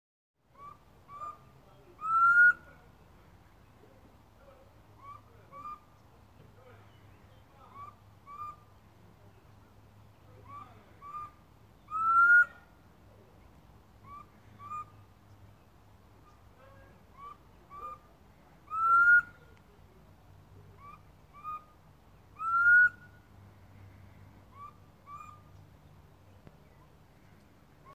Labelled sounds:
Black Cuckoo (Cuculus clamosus)
- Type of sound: call
- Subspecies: clamosus
- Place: Greater Johannesburg Metropolitan Area (near Roodepoort), City of Johannesburg Metropolitan Municipality, Gauteng, South Africa
- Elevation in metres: 1700
- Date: 2017-11-08 12:05
- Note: Bird sitting high up in the canopy of a big tree